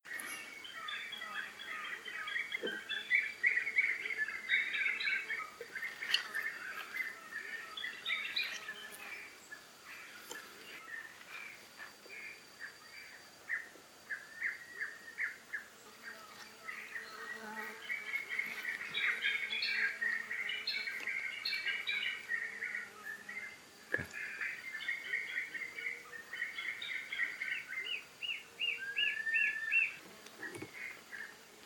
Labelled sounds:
White-fronted Nunbird (Monasa morphoeus)
- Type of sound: song
- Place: Sinop, Mato Grosso, Estrada Clotilde, Brazil
- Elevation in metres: 380
- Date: 2022-09-17 7:35